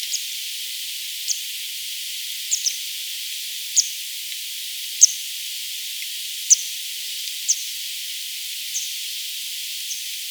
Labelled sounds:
Grey Wagtail (Motacilla cinerea)
- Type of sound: flight call
- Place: Baikal Ringing Station, Tankhoy, Irkutsk, Russian Federation
- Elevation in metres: 440
- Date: 2018-05-16 09:34
- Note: Volume increase and high pass filter used. Bird on migration -flyby